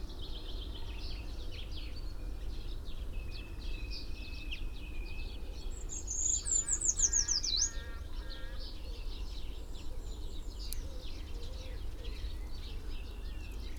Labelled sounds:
Eurasian Treecreeper (Certhia familiaris)
- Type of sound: call